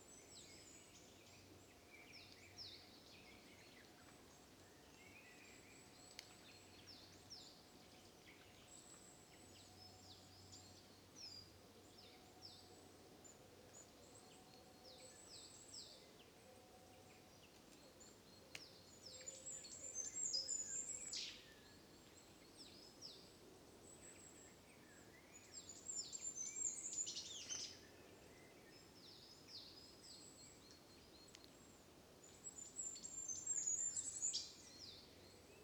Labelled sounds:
Common Chaffinch (Fringilla coelebs)
- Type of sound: call